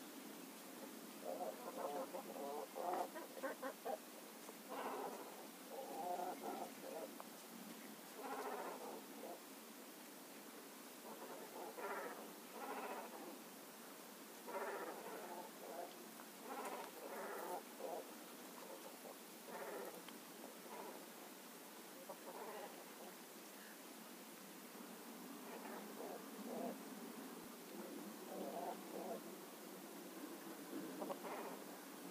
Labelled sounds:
Great Cormorant (Phalacrocorax carbo)
- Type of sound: call